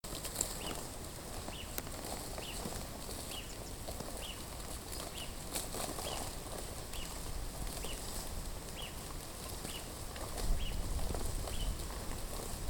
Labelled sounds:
Lesser Honeyguide (Indicator minor)
- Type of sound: call
- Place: Mognori, West Gonja, Northern Region, Ghana
- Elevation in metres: 140
- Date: 2022-04-05 10:30
- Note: Calling from savanna, a bird has been at this song site for some 10 years according to James